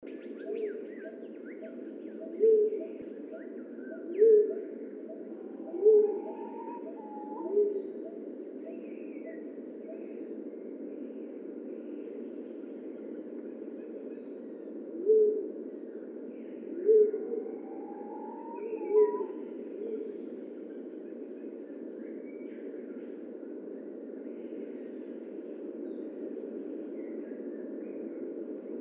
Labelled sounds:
Black-chinned Fruit Dove (Ptilinopus leclancheri)
- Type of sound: song
- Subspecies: leclancheri
- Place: Nug-As Forest, Alcoy, Cebu, Central Visayas, Philippines
- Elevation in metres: 750
- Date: 2020-03-03 08:24